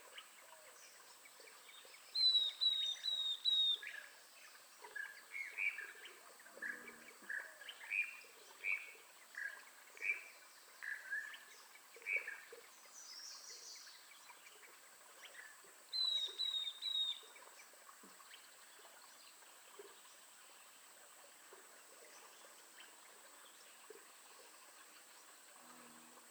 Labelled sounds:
Northern Beardless Tyrannulet (Camptostoma imberbe)
- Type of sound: call